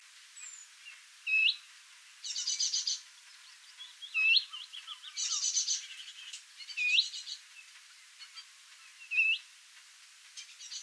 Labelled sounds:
Willow Warbler (Phylloscopus trochilus)
- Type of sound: call
- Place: Straumsbukta SNI, Norway
- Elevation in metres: 10
- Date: 2018-08-09 05:00
- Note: Overnight recording, +10C and rain during the night. Zoom F4 and Telinga MKII stereo